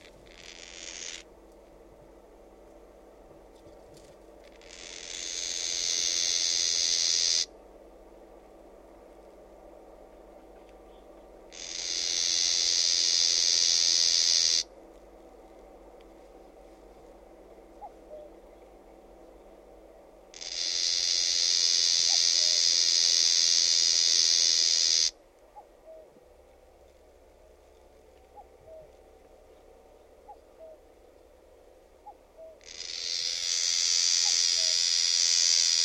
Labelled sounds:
Chinese Bush Warbler (Locustella tacsanowskia)
- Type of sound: song